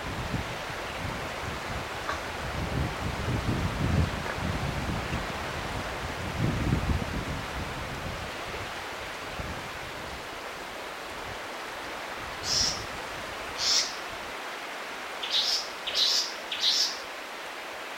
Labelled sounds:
Broad-billed Flycatcher (Myiagra ruficollis)
- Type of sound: call